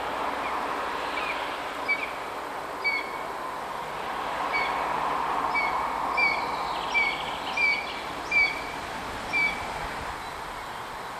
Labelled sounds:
Common Buzzard (Buteo buteo)
- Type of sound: alarm call
- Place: Gorenja Brezovica, Podpeč, Ljubljana, Slovenia
- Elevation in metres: 750
- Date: 2020-05-17 14:00
- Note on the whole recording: Raptor ??? Forest at an altitude of 800 m !